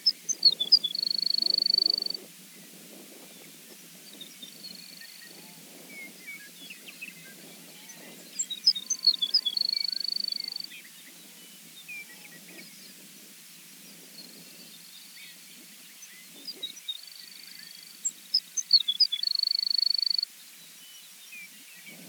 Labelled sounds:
Baird's Sparrow (Centronyx bairdii)
- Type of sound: song